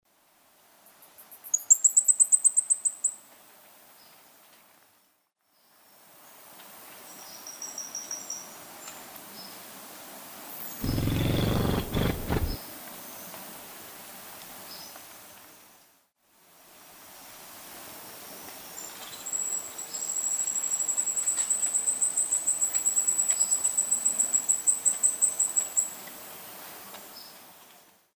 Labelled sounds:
Green-and-black Fruiteater (Pipreola riefferii)
- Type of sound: call
- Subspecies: occidentalis
- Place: Esmeraldas: San Vicente Alto, Cordillera de Lachas, Cotacachi-Cayapas Ecological Reserve, Ecuador
- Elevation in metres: 1750